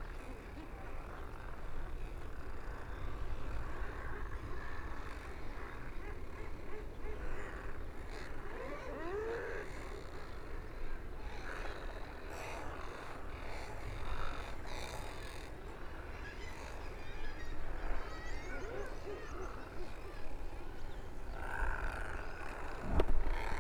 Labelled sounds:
Razorbill (Alca torda)
- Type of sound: call